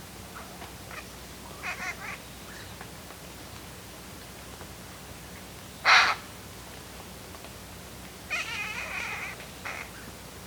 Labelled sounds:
Crested Satinbird (Cnemophilus macgregorii)
- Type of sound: call